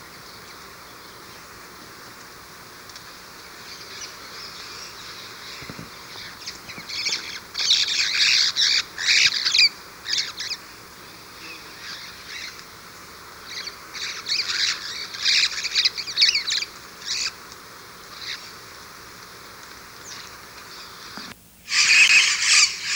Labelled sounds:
White-capped Parrot (Pionus seniloides)